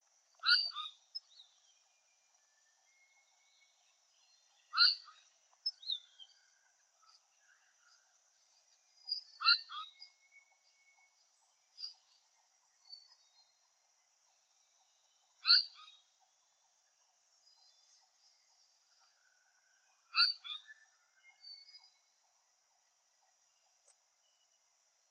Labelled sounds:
Blyth's Paradise Flycatcher (Terpsiphone affinis)
- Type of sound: call
- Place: Kalimantan; Barito Ulu, Indonesia
- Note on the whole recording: Previously published on AVoCet as AV4331. Certainty: seen; distinctive. ID determined by: 100%. GPS: IBA centroid. extensive noise reduction